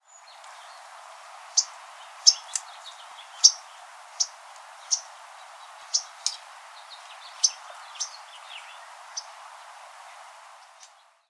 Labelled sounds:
Audubon's Warbler (Setophaga auduboni)
- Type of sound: call
- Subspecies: auduboni
- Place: Logan, Cache County, Utah, United States
- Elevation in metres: 1400
- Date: 2011-10-18 14:43